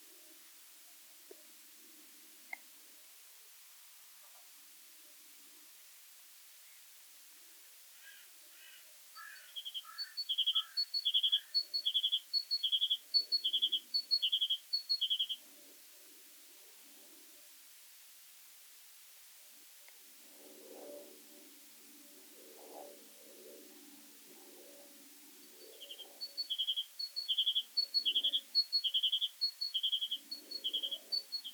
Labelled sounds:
Great Tit (Parus major)
- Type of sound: song